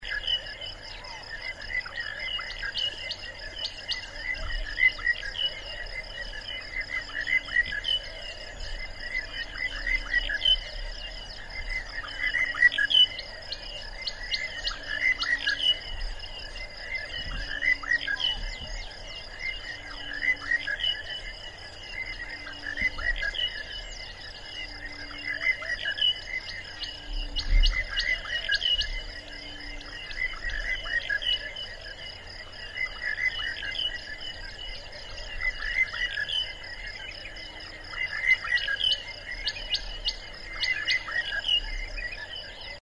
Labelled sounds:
Harlequin Quail (Coturnix delegorguei)
- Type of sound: Call
- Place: Mashatu Game Reserve, Botswana
- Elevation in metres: 588
- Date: 2009-02-18 06:10